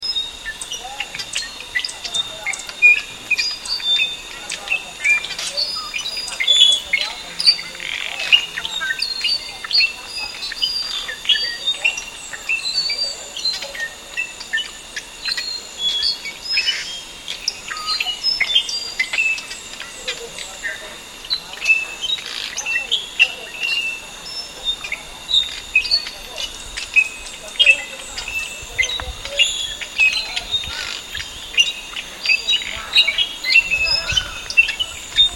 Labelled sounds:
Coleto (Sarcops calvus)
- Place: PICOP, Bislig, Mindanao, Philippines
- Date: 2009-05-04 13:00